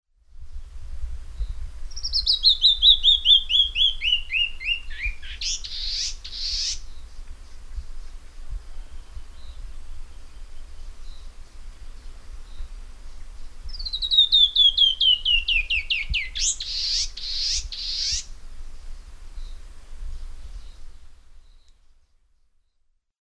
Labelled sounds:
Canyon Wren (Catherpes mexicanus)
- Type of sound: song
- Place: Montosa Canyon, Santa Rita Mtns, Santa Cruz County, Arizona, United States
- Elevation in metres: 1300
- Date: 2020-07-22 08:25
- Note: Singing from an elevated perch in a mesquite near the canyon bottom. Juveniles nearby